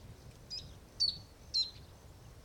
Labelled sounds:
Freckle-breasted Thornbird (Phacellodomus striaticollis)
- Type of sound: song
- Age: adult
- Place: Primero de Mayo, Uruguay, Entre Ríos, Argentina
- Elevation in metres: 50
- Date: 2022-10-10 18:00